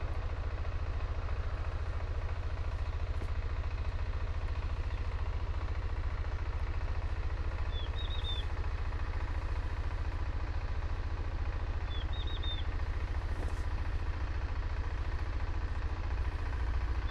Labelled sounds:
Spectacled Fulvetta (Fulvetta ruficapilla)
- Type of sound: song